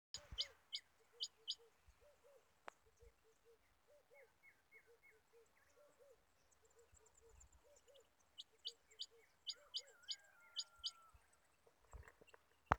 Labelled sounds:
Harlequin Quail (Coturnix delegorguei)
- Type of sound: call
- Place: kwakilusu, oloitoktok, Kenya
- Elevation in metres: 1400
- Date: 2018-01-12 09:22